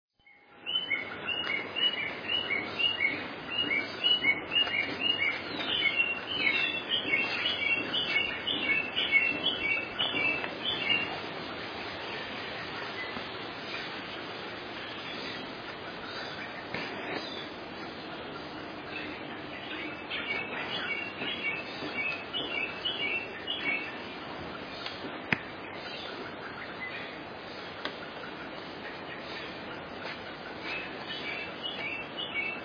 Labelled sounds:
African Thrush (Turdus pelios)
- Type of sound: song
- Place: Mangrove adyacent to the hotel, Hotel Gites de Kribi, Cameroon
- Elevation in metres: 10
- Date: 2019-03-24 17:00
- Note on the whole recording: I saw and heard a male singing from the mangrove probably atraccting females. Recording distance was 5 meters. The song was extracted from a video so the quality is not the best but I have more recordings (with my recorder) for the species that I will upload soon